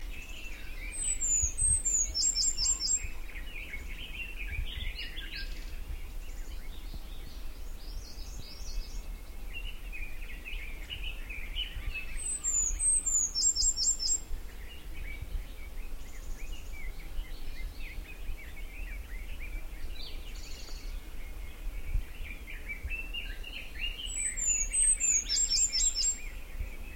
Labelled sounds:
Slaty Bunting (Emberiza siemsseni)
- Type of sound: song
- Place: Hunan province Hu Ping Shan, China
- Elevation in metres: 1500
- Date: 2010-05-25